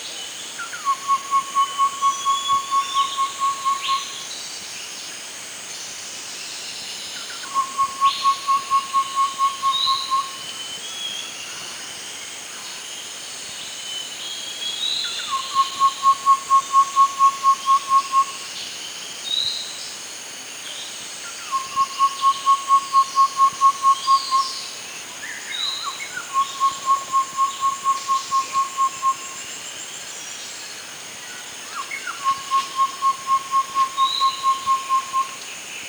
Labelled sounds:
Black-throated Babbler (Stachyris nigricollis)
- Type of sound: song
- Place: Taman Negara, Pahang, Malaysia
- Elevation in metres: 100
- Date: 1984-04-27 09:30
- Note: One in lower storey, activated by whistled imitation, along forest trail above Tahan River